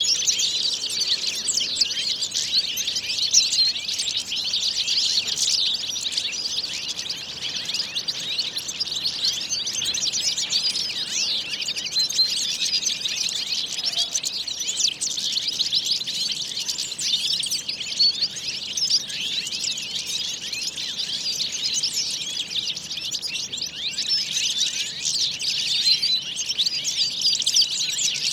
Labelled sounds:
European Goldfinch (Carduelis carduelis)
- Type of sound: song
- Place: Hessay, York, England, United Kingdom
- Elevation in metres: 20
- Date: 2022-01-26 14:00
- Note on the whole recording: communal (social) singing, flock 55 in tree top. unmodified recording